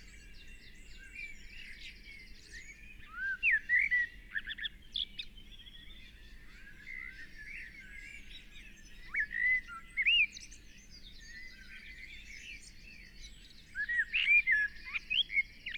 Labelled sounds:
Common Blackbird (Turdus merula)
- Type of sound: song